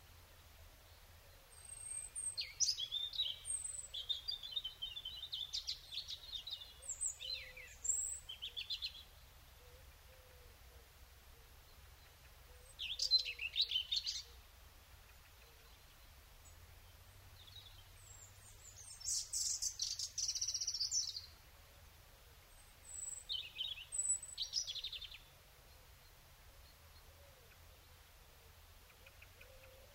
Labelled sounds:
European Robin (Erithacus rubecula)
- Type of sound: song